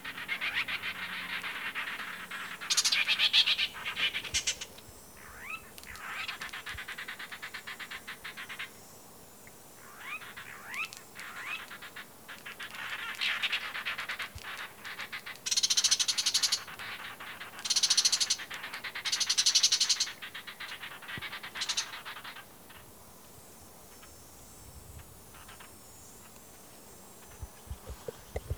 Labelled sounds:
Boucard's Wren (Campylorhynchus jocosus)